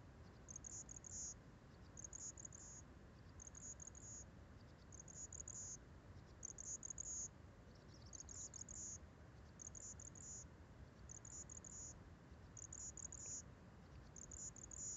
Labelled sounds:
West Himalayan Bush Warbler (Locustella kashmirensis)
- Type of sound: song